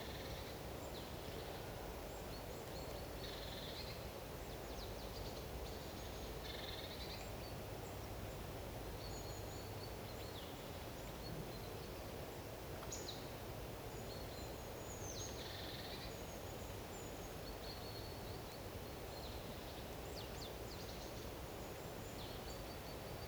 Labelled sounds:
Great Tit (Parus major)
- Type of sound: call